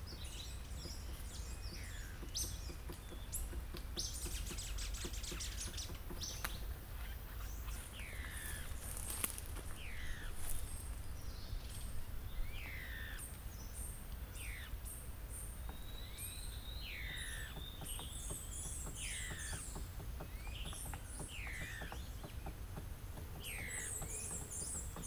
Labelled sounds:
Grey-headed Tanager (Eucometis penicillata)
- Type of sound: call